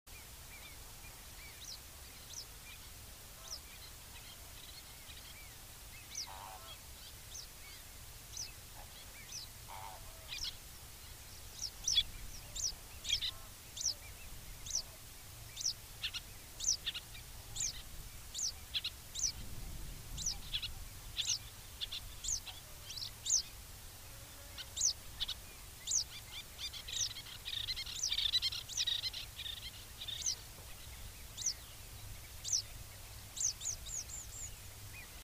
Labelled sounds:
Western Yellow Wagtail (Motacilla flava)
- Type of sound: begging call
- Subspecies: iberiae
- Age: juvenile
- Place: salinas de bonanza, sanlúcar de barrameda, cádiz, andalucía, Spain
- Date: 2016-06-18
- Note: Los muros de estas salinas así como sus praderas de almajo son un excelente hábitat para la especie